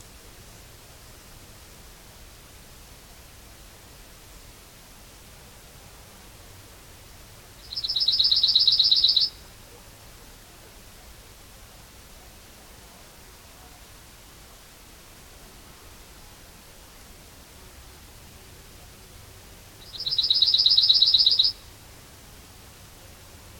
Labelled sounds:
Cirl Bunting (Emberiza cirlus)
- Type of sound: song